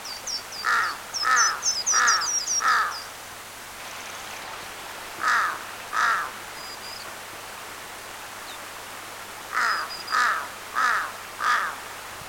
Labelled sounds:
Large-billed Crow (Corvus macrorhynchos)
- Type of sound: flight call
- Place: Ghorepani, western region, Nepal
- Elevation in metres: 2900
- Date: 1987-01-06 15:50
- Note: One flying around, over snow-covered slope with weeds and bushes